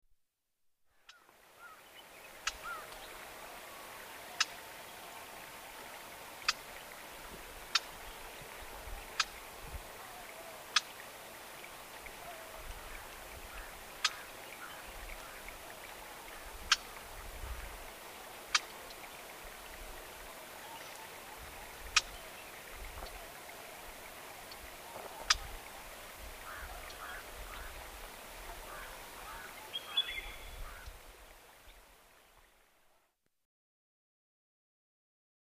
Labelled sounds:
Blyth's Reed Warbler (Acrocephalus dumetorum)
- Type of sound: call
- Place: Munnar, Kerala, India
- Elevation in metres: 1600
- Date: 2006-02-11 08:30